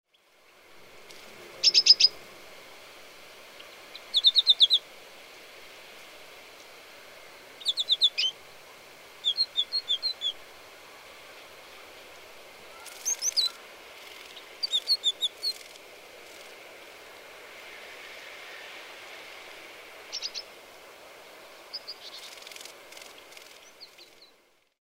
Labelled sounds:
Great Tit (Parus major)
- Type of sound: call
- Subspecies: aphrodite
- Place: Kantou, Limassol, Cyprus
- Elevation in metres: 190
- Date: 2013-09-02 17:16